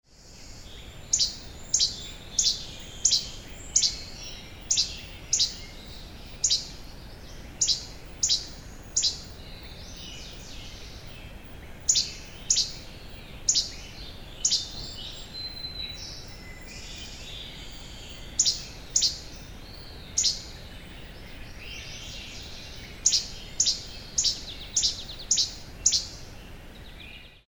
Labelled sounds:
Least Flycatcher (Empidonax minimus)
- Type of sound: song
- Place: Three Forks Park, King Co., WA, United States
- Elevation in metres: 126
- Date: 2009-06-14 10:30
- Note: A code 4 bird for King County, Washington